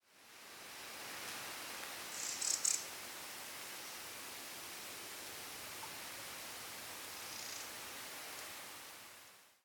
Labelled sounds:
Mistle Thrush (Turdus viscivorus)
- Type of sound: call, flight call
- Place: Genova, Città Metropolitana di Genova, Liguria, Italy
- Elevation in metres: 440
- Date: 2020-12-09 15:26